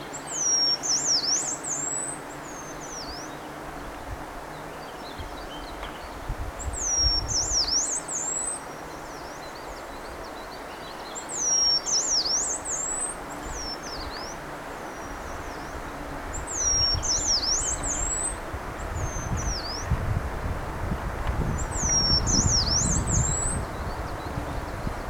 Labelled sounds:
Yellow-browed Warbler (Phylloscopus inornatus)
- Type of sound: duet